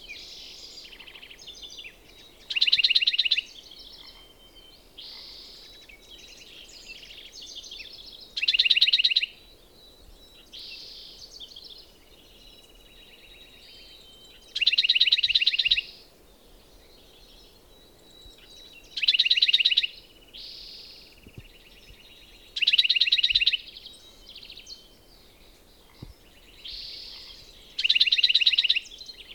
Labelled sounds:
Oak Titmouse (Baeolophus inornatus)